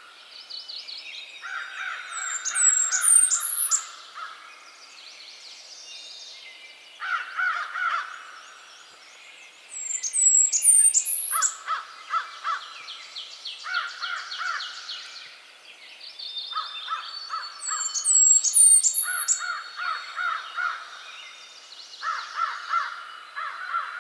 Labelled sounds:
Blackburnian Warbler (Setophaga fusca)
- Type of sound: song